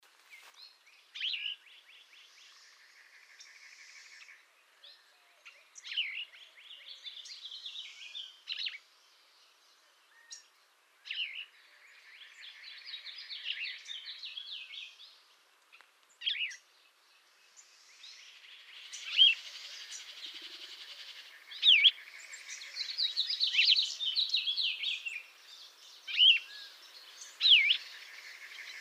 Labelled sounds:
Plumbeous Vireo (Vireo plumbeus)
- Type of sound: song
- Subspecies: plumbeus
- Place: Portal, Arizona, United States
- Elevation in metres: 1400
- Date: 2015-04-23 08:08
- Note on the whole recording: singing from short mesquites; apparent migrant at this spot (but they breed nearby as well)